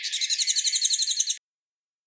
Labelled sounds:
House Wren (Troglodytes aedon)
- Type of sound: song
- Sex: female
- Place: Prairieville (near Delton), Barry County, Michigan, United States
- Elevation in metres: 300
- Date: 2012-05-06 10:00
- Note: Clipped and cleaned example of female house wren song. Background noise filtered out. Female was clearly visible and identified using unique leg band colors by recordist sitting quietly 15m away. Song was given after ~3.5 min of female house wren playback. Female sang multiple times during and after playback using a song with a similar form. Prior to this song, female flipped her tail up and down. Male was also present and vocalizing. Recorded on the day of the female's 2nd egg. Female was at least 3 years old. Weather was partly cloudy and in the 60s. Song type: "squeaky song"